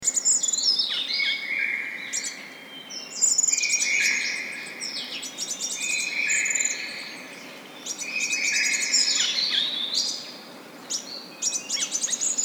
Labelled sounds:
Black-throated Sunbird (Aethopyga saturata)
- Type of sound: call, song
- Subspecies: saturata
- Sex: female, male
- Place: Mishmi, rd up to Muyudia c1500-1700m, Arunachal Pradesh, India
- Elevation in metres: 1500
- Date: 2013-04-09 12:00
- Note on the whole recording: Four birds, including at least two ad males, interacting and vocalising